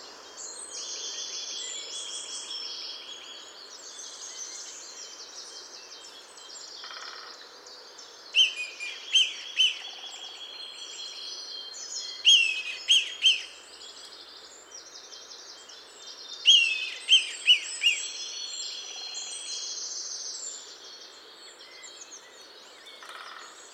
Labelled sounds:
Red Kite (Milvus milvus)
- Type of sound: alarm call